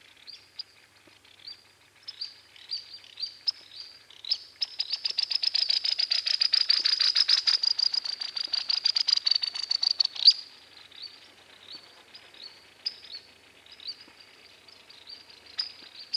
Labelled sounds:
Black-fronted Dotterel (Elseyornis melanops)
- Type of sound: call